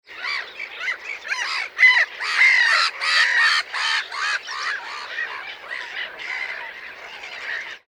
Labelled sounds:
Black-headed Gull (Chroicocephalus ridibundus)
- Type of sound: flight call
- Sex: female, male
- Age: adult
- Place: Gmina Urszulin, Powiat włodawski, lubelskie, Poland
- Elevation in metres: 170
- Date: 2020-05-02 18:40